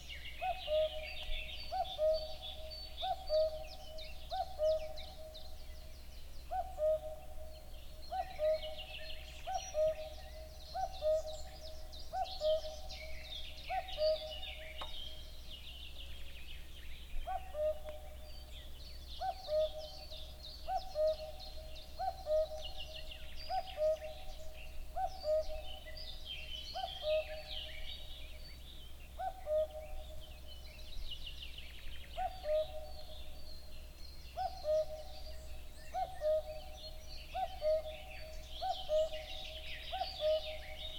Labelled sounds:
Common Cuckoo (Cuculus canorus)
- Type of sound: song
- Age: adult
- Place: Villavallelonga, Provincia dell'Aquila, Abruzzo, Italy
- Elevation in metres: 950
- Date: 2023-05-12 09:00